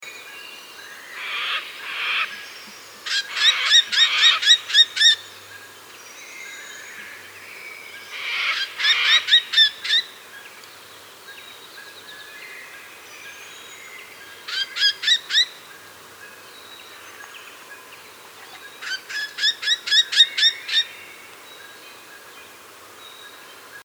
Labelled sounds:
Collared Sparrowhawk (Accipiter cirrocephalus)
- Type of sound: call
- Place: Latrobe, Latrobe Council, Tasmania, Australia
- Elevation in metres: 10
- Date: 2019-10-16 09:30